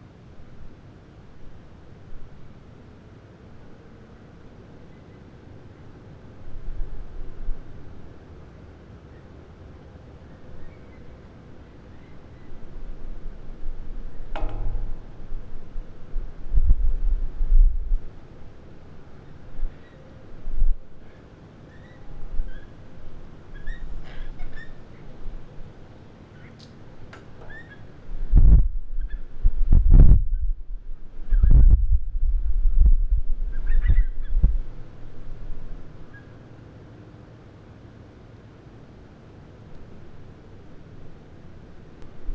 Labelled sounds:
Eurasian Curlew (Numenius arquata)
- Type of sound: flight call